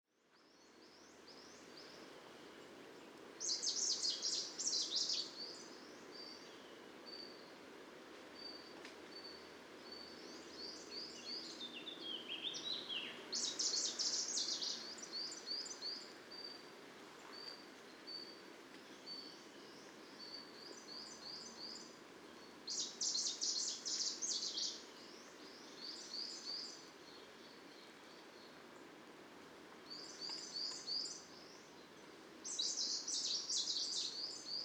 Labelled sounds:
Green Warbler (Phylloscopus nitidus)
- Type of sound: song
- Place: Roodbarak, Iran
- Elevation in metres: 1400
- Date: 2017-04-15 10:27
- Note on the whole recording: Eurasian blackcap subspecies dammholzi